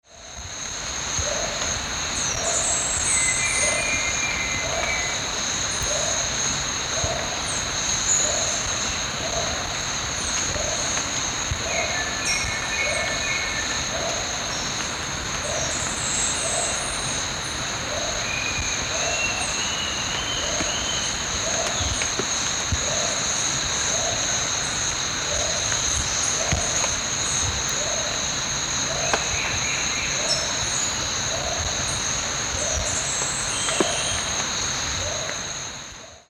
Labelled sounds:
Orange-billed Sparrow (Arremon aurantiirostris)
- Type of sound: song
- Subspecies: spectabilis
- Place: Pastaza: Churunalpi, 5 km N Canelos, Ecuador
- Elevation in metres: 600
- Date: 1996-09-16 12:05